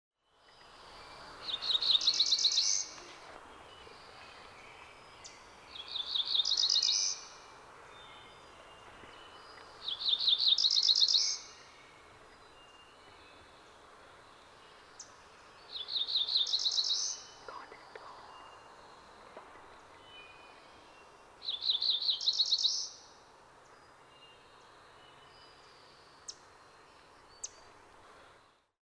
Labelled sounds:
Cerulean Warbler (Setophaga cerulea)
- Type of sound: call, song
- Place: Coberly Sods, Randolph Co., West Virginia, United States
- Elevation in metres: 860
- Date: 2010-05-02 7:45